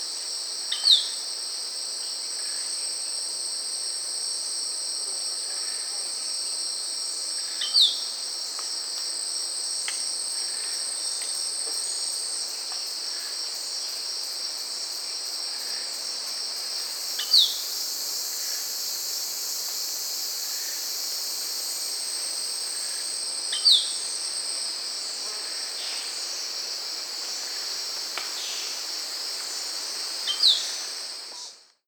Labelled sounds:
Striolated Manakin (Machaeropterus striolatus)
- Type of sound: song
- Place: Reserva Natural Palmarí, Rio Javarí, AM, Brazil
- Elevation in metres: 80
- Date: 2018-09-06 10:30